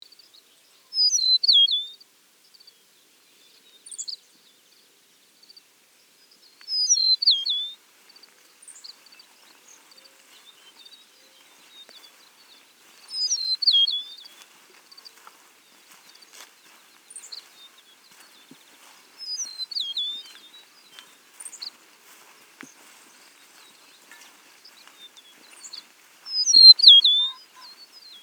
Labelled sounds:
Eastern Meadowlark (Sturnella magna)
- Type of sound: song
- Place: Afton State Park, Washington County, Minnesota, United States
- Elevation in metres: 240
- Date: 2016-06-05 5:45
- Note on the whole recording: Singing from small tree along a prairie trail. Includes several different song types. Clear and cool morning just after sunrise